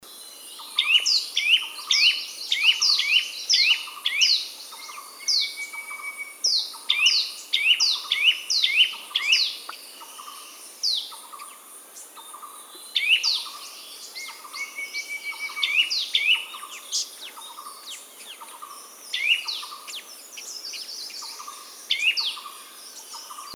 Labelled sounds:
Hill Prinia (Prinia superciliaris)
- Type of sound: call
- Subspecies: klossi
- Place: east of Ho Tuyen Lam Lake, Dalat Plateau, Lam Ha District, Lâm Đồng, Vietnam
- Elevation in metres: 1550
- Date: 2014-03-09 06:47